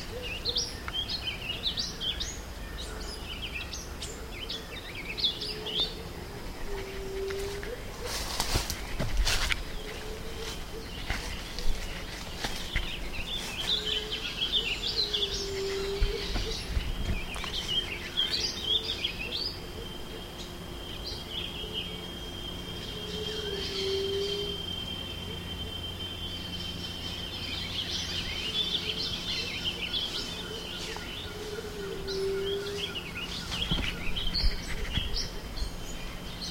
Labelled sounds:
Warbling Vireo (Vireo gilvus)
- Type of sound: song